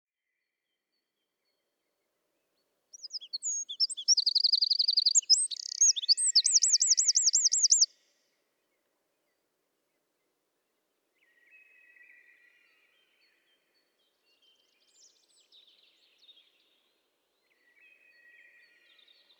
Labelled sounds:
Eurasian Wren (Troglodytes troglodytes)
- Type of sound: song
- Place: Tivedens National Park, Västergötland, Sweden
- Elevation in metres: 170
- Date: 2015-04-27 07:41